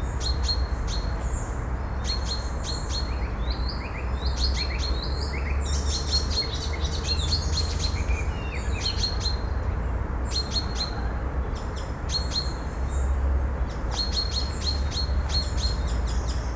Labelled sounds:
Common Chaffinch (Fringilla coelebs)
- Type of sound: alarm call